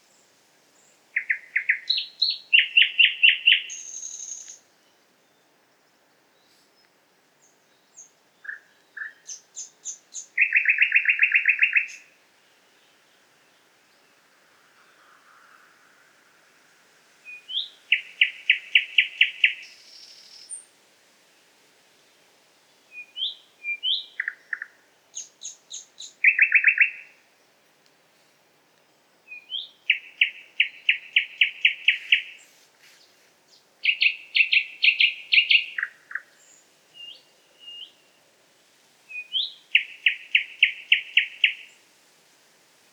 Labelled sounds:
Thrush Nightingale (Luscinia luscinia)
- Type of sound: song